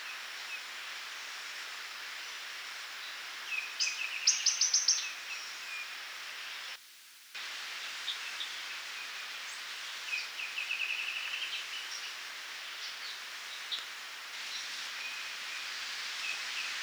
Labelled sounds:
Black-capped Becard (Pachyramphus marginatus)